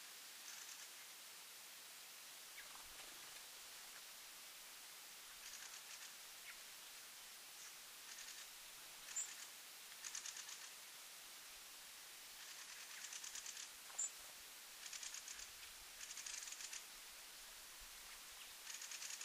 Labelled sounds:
Mistle Thrush (Turdus viscivorus)